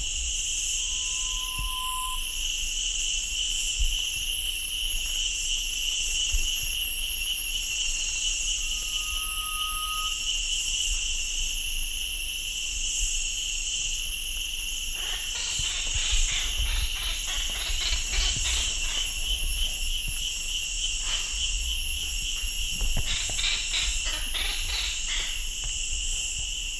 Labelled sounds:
Palau Bush Warbler (Horornis annae)
- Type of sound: song